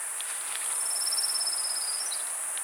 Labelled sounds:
Orange-crowned Warbler (Leiothlypis celata)
- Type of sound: song
- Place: Colorado (near Telluride), San Miguel County, Colorado, United States
- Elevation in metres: 2700
- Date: 2017-07-01 10:03
- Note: An Orange-crowned Warbler singing its feeble song up a steep sunny slope near Telluride